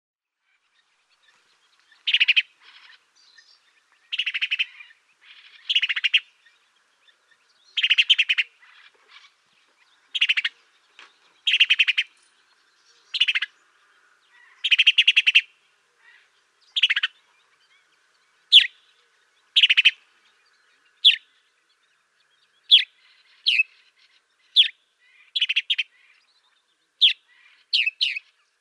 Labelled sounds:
Swainson's Sparrow (Passer swainsonii)
- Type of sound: call, song
- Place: Bilen Lodge area, Ethiopia
- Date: 2015-12-07 8:00